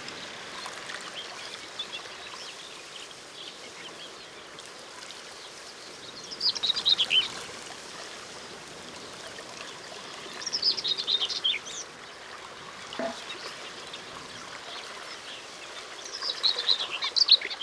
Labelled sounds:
Common Whitethroat (Curruca communis)
- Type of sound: song